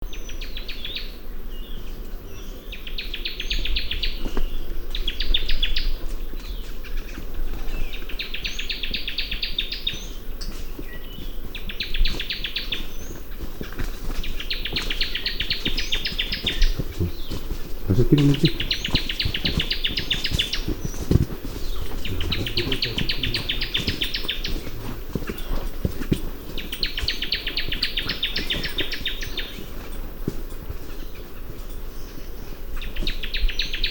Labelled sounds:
Common Newtonia (Newtonia brunneicauda)
- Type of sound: song
- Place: Moramanga, Toamasina, Madagascar
- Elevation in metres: 950
- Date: 2010-11-18 10:00